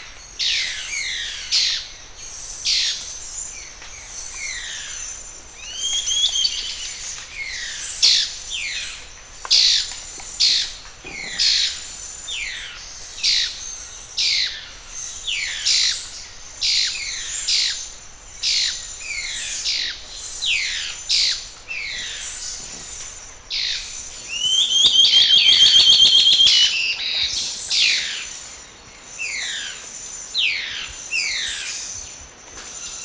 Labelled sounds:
Rufous-throated Antbird (Gymnopithys rufigula)
- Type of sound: call